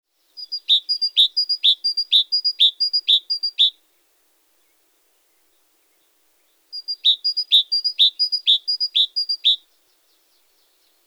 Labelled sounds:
Great Tit (Parus major)
- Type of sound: song
- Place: Hornborgasjön, Västra Götalands län, Sweden
- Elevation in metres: 120
- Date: 1975-06-18 00:00